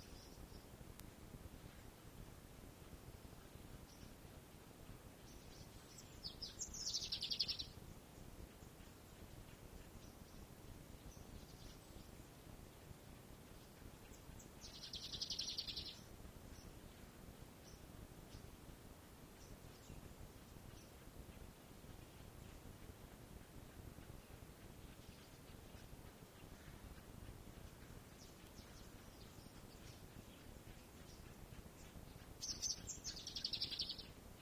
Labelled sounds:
Variable Sunbird (Cinnyris venustus)
- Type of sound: song
- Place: Lake Chelekleka, Ethiopia
- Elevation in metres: 1900
- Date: 2013-08-08 07:30